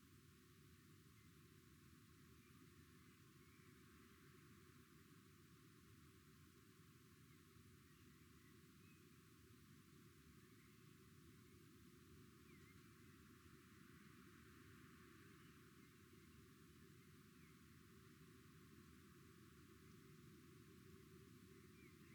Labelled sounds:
Common Blackbird (Turdus merula)
- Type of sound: dawn song